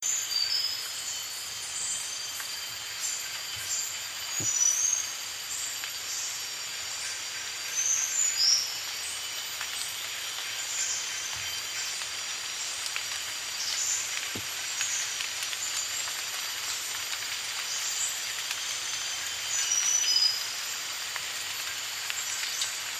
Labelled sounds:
Rufous-chested Flycatcher (Ficedula dumetoria)
- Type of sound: call
- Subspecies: muelleri
- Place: Johor, Panti Forest Reserve, Bunker Trail, Malaysia
- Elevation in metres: 30
- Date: 2019-05-26 11:00